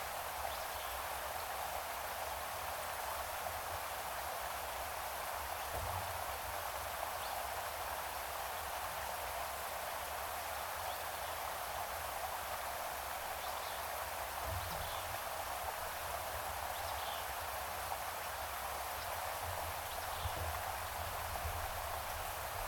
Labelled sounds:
Willow Flycatcher (Empidonax traillii)
- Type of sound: song
- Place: Panamint, Inyo County, California, United States
- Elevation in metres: 1000
- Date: 2021-06-08 06:00